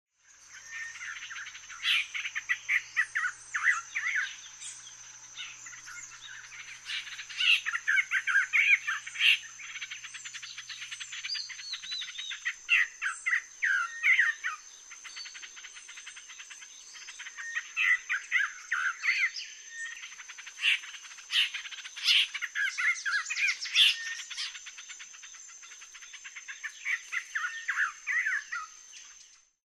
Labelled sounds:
Olive-breasted Greenbul (Arizelocichla kikuyuensis)